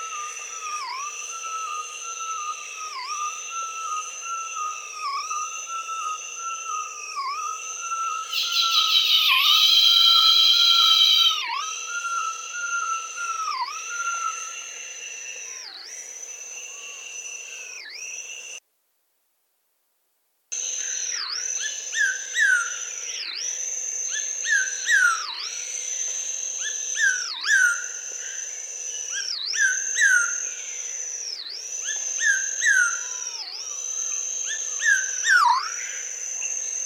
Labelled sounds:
Olive Long-tailed Cuckoo (Cercococcyx olivinus)